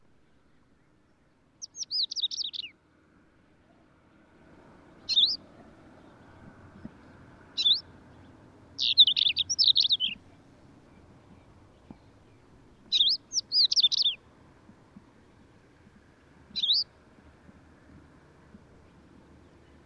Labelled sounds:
Pied Wheatear (Oenanthe pleschanka)
- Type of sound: song
- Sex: male
- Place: Kashkadarya Province, Uzbekistan
- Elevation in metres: 1700
- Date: 2006-04-25 10:00